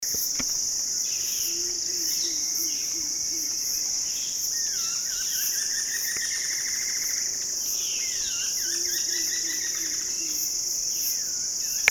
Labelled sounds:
Common Paradise Kingfisher (Tanysiptera galatea)
- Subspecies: doris
- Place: Morotai Island, Morotai Island Regency, North Maluku, Indonesia
- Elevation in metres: 400
- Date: 2016-09-01 08:00